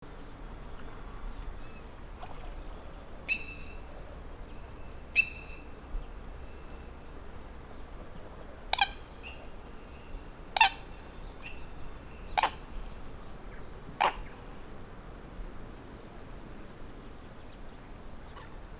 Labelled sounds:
Eurasian Coot (Fulica atra)
- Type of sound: call
- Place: Waimangu, Rotorua District, Bay Of Plenty, New Zealand
- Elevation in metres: 420
- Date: 2013-10-07 14:30